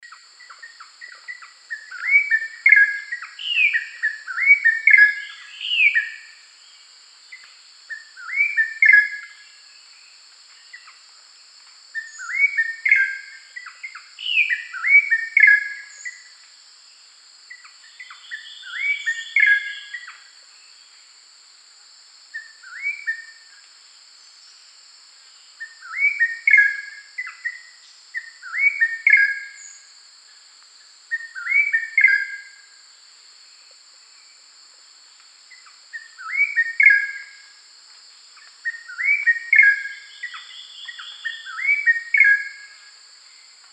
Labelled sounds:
Greater Racket-tailed Drongo (Dicrurus paradiseus)
- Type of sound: song
- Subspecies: platurus
- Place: Teupah Selatan, Kabupaten Simeulue, Aceh, Indonesia
- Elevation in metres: 60
- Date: 2019-09-01 10:52